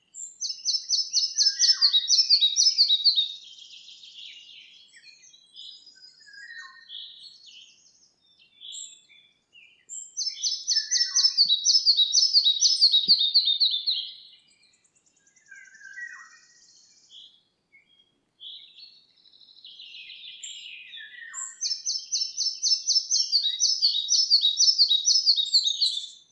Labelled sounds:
Red-breasted Flycatcher (Ficedula parva)
- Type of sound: song
- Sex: male
- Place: Oder-Spree (near Grunow-Dammendorf), Brandenburg, Germany
- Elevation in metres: 90
- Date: 2023-05-18 09:48